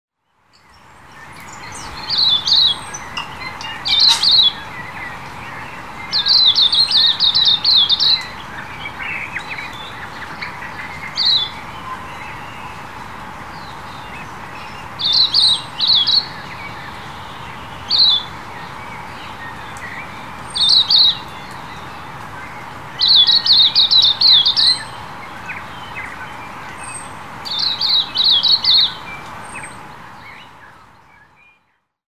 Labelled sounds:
Silvereye (Zosterops lateralis)
- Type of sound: call
- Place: Fox River, Buller District, West Coast, New Zealand
- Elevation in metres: 40
- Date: 2016-12-10 10:30
- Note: Individual foraging in trees in wet riverine forest. Rather windy. recording was filtered to remove low rumbling noise. Recording Equipment: Sennheiser ME 67, Sounddevices 702